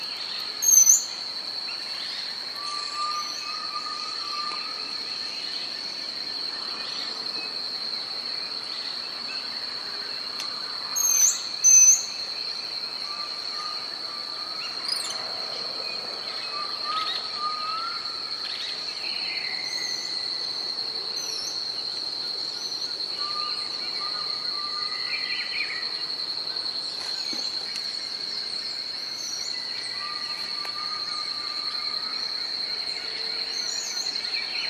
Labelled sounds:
Crested Becard (Pachyramphus validus)
- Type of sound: call, song
- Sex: male
- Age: adult
- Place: Parque Estadual Altamiro de Moura Pacheco, Goianápolis, Goiás, Brazil
- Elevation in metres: 800
- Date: 2023-09-03 6:43
- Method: in the hand